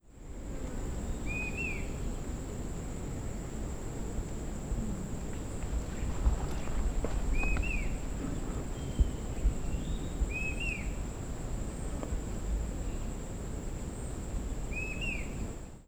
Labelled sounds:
Yellow-crowned Tyrannulet (Tyrannulus elatus)
- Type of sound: call
- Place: Zanderij, Zuid, Para, Suriname
- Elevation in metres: 20
- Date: 2023-02-17 11:00